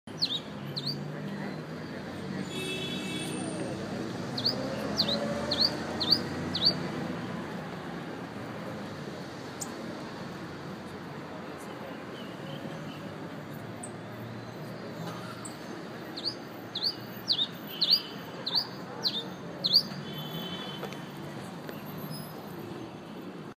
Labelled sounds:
Peruvian Sierra Finch (Phrygilus punensis)
- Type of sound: call, song
- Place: La Paz, Departamento Autónomo de La Paz, Bolivia
- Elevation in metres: 3600
- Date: 2015-12-02 08:00